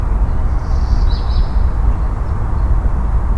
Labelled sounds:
Black Redstart (Phoenicurus ochruros)
- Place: Dziki Park Angielski na Gocławiu (near Warszawa), Warszawa, Mazowieckie, Poland
- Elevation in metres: 80
- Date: 2021-05-11 07:00